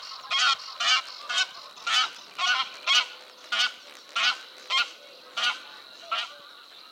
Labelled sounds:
Greylag Goose (Anser anser)
- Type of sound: call
- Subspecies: anser
- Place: Lexmond, Vijfheerenlanden, Zuid-Holland, Netherlands
- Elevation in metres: 0
- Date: 2020-04-19 10:25
- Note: This call was given in flight to the partner